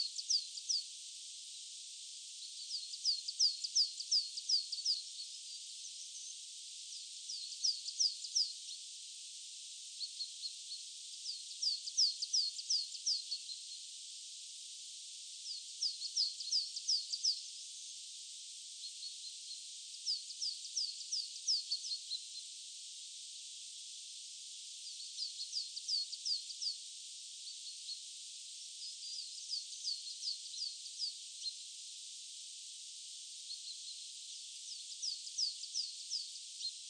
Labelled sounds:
Coal Tit (Periparus ater)
- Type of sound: song